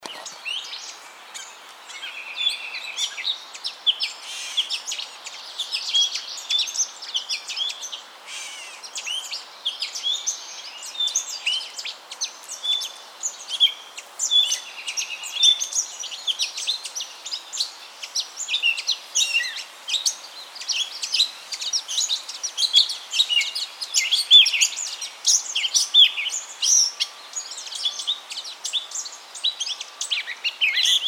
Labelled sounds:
Grey Catbird (Dumetella carolinensis)
- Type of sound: song
- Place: W Lancaster, Lancaster Co., Pennsylvania, United States
- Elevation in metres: 130
- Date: 2012-05-10 07:20
- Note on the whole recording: Natural vocalizations from among four birds at presumed territorial boundary at about 5m up in holly in suburban neighborhood. Vocalizing while fluffing out flanks and fanning tails; note mimicry (Carduelis tristis, Carpodacus mexicanus, Turdus migratorius) in this song